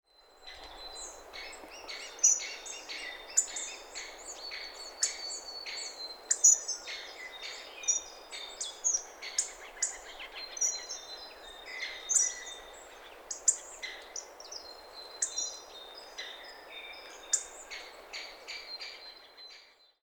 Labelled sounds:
Hawfinch (Coccothraustes coccothraustes)
- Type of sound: call
- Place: Gmina Iłowo-Osada (near Iłowo-Osada), działdowski, warmińsko-mazurskie, Poland
- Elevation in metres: 150
- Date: 2016-03-27 11:00